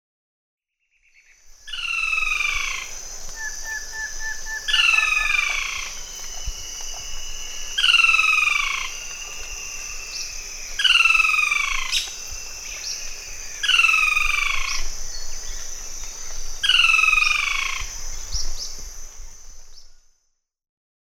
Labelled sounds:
Chestnut-crowned Foliage-gleaner (Automolus rufipileatus)
- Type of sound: song
- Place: Ramal Icuriã, Assis Brasil, Acre, Brazil
- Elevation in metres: 320
- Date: 2013-06-26 07:00